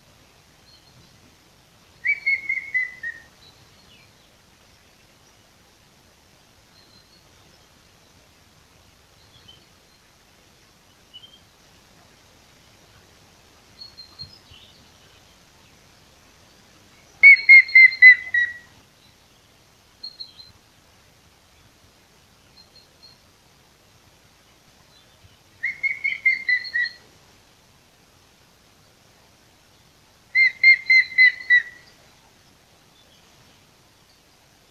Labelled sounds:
Grey-headed Woodpecker (Picus canus)